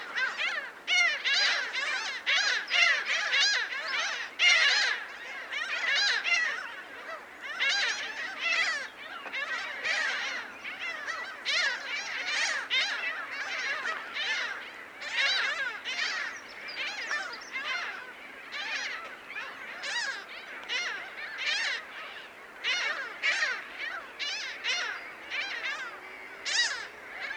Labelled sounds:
Mediterranean Gull (Ichthyaetus melanocephalus)
- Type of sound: flight call
- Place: Noirmoutier-en-l'Île, Vendée, Pays de la Loire, France
- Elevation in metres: 0
- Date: 2019-03-31 11:57
- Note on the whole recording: A peu près 15 individus